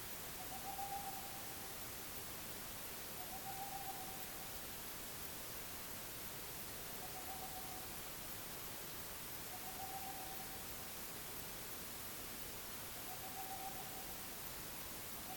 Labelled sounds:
Boreal Owl (Aegolius funereus)